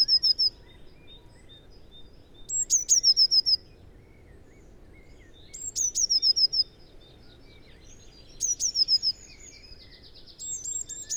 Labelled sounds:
Eurasian Blue Tit (Cyanistes caeruleus)
- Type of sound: song